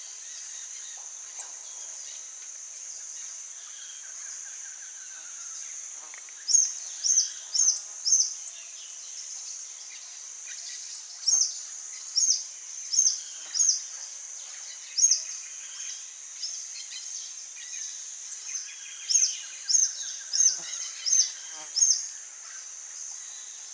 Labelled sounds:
Olive-spotted Hummingbird (Talaphorus chlorocercus)
- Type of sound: song